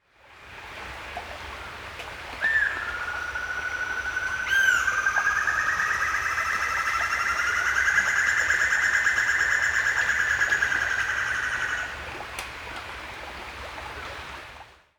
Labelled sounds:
Banded Broadbill (Eurylaimus javanicus)
- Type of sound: song
- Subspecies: pallidus
- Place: KM 16-18, Kaengkrachan NP, Thailand
- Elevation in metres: 380
- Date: 2017-12-12 07:00